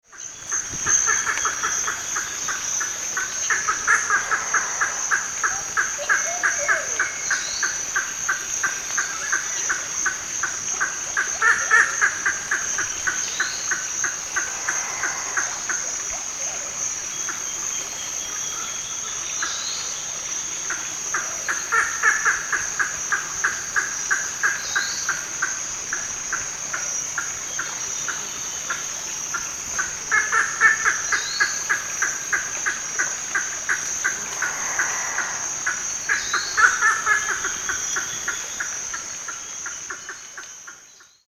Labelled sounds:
Amazonian Motmot (Momotus momota)
- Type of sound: call
- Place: French Guiana Maripasoula, Grand Inini, French Guiana
- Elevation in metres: 90
- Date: 2011-10-07